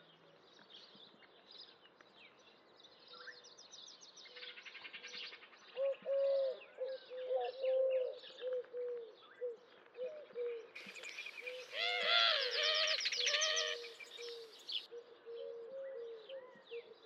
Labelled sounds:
Eurasian Collared Dove (Streptopelia decaocto)